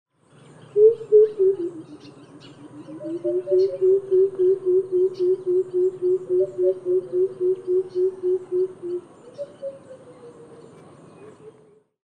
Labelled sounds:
Senegal Coucal (Centropus senegalensis)
- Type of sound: song
- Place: Kombo Central, West Coast Region, Gambia
- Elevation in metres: 20
- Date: 2018-06-17 08:30